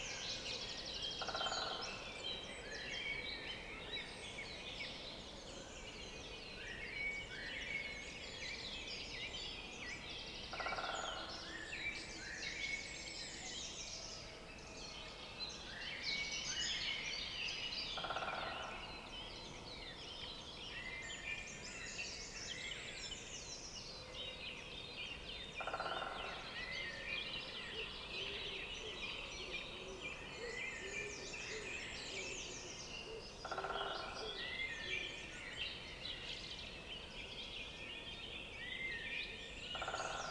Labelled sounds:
Great Spotted Woodpecker (Dendrocopos major)
- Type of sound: drumming
- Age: adult
- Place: Nagshead Plantation, Forest of Dean, Gloucestershire, England, United Kingdom
- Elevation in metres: 100
- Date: 2021-04-04 07:32
- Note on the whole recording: A drumming woodpecker at RSPB Nagshead in the Forest of Dean. Edge of oak woodland. Recorded with a homemade SASS microphone and an Olympus LS-12 recorder. Some moderate editing below 400 Hz to reduce background rumble